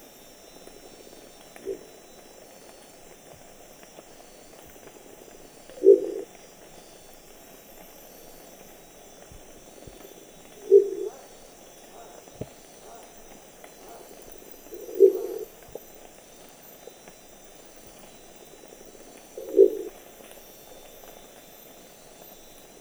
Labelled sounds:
Crested Owl (Lophostrix cristata)
- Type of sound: canto